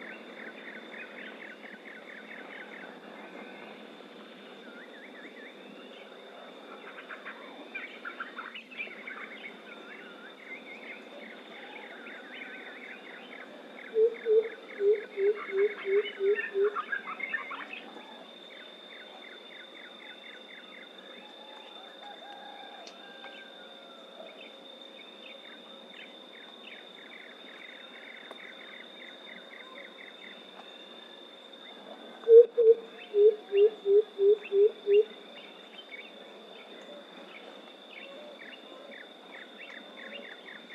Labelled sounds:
Blue-headed Coucal (Centropus monachus)
- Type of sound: song